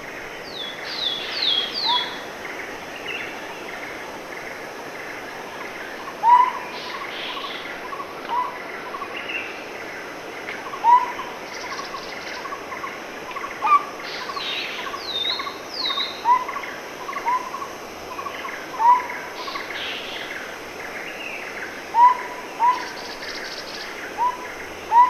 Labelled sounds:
Green-eared Barbet (Psilopogon faiostrictus)
- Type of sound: call